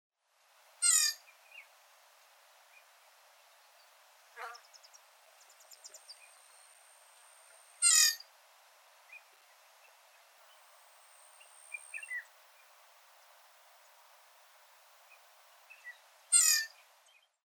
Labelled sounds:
Marsh Widowbird (Euplectes hartlaubi)
- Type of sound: song
- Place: Mutinondo Wilderness, Zambia
- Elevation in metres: 1100
- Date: 2009-03-22